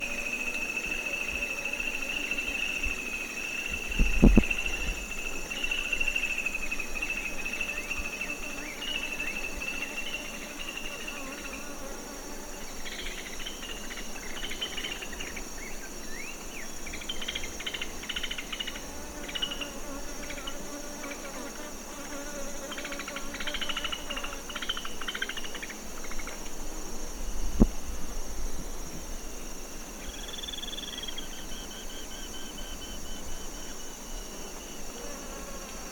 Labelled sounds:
Ocellated Crake (Micropygia schomburgkii)
- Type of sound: song
- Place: Pucapamba (near La Balza), Chinchipe, Zamora Chinchipe, Ecuador
- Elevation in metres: 950
- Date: 2021-11-20 09:00